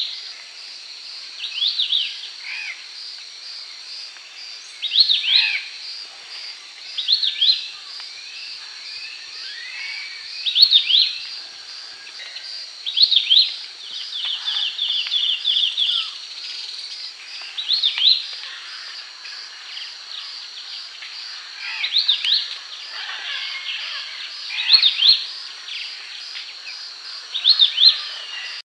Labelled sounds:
Dusky-capped Greenlet (Pachysylvia hypoxantha)
- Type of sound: song